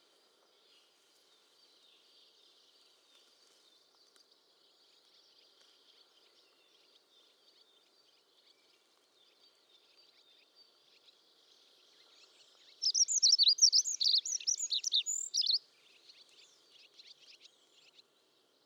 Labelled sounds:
Olive-backed Pipit (Anthus hodgsoni)
- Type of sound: song